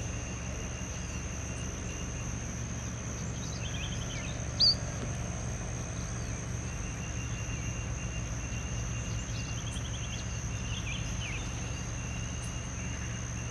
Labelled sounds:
Tropical Pewee (Contopus cinereus)
- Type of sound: call